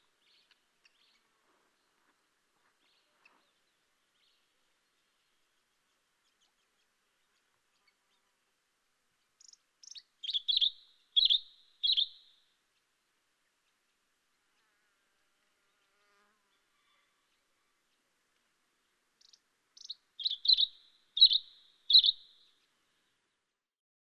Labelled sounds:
Long-billed Crombec (Sylvietta rufescens)
- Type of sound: song